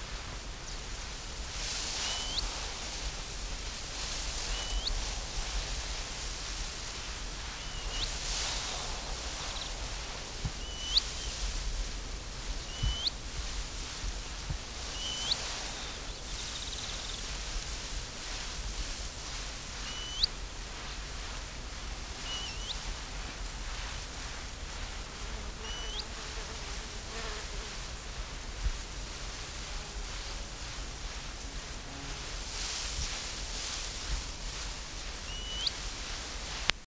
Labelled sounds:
Scribble-tailed Canastero (Asthenes maculicauda)